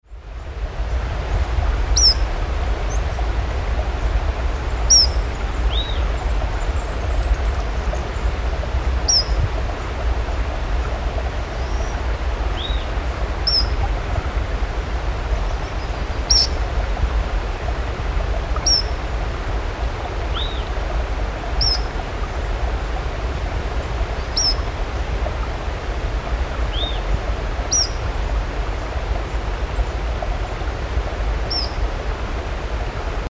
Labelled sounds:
Black-throated Thistletail (Asthenes harterti)
- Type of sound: call
- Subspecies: bejaranoi
- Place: Cochabamba: Corani Aqueduct road 4, Bolivia
- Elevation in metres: 2950
- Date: 2023-01-20 08:19